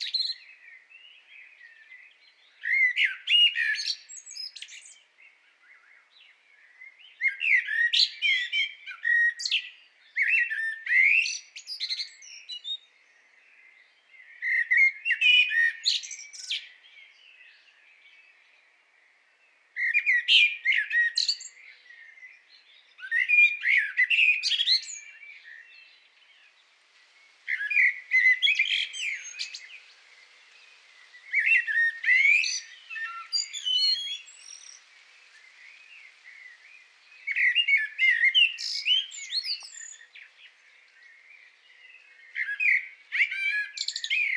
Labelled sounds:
Common Blackbird (Turdus merula)
- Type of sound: song